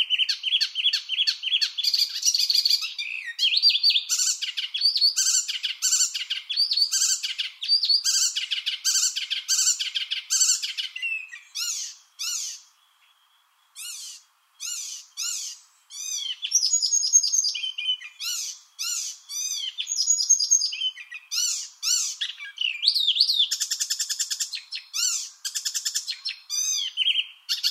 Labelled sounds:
Icterine Warbler (Hippolais icterina)
- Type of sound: song